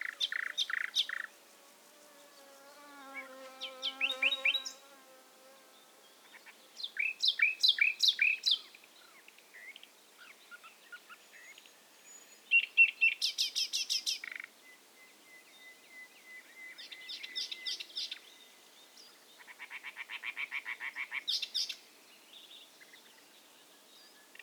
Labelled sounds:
Common Nightingale (Luscinia megarhynchos)
- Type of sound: song